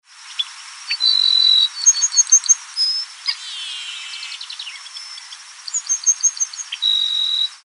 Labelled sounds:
Chestnut-capped Blackbird (Chrysomus ruficapillus)
- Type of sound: song
- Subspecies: ruficapillus
- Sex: male
- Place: Estancia Malabrigo, Gualeguaychú, Entre Rios, -32.54, -58.46, Argentina
- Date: 2000-12-03 08:00
- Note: Full song of one territorial male. Reed bed in a small artificial water reservoir